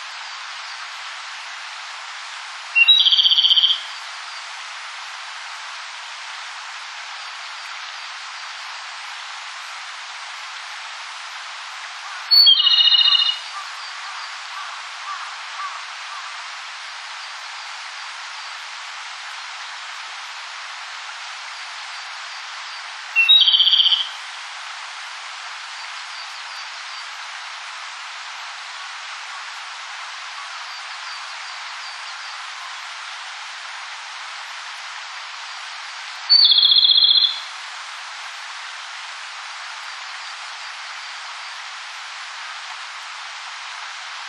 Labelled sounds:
Japanese Robin (Larvivora akahige)
- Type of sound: song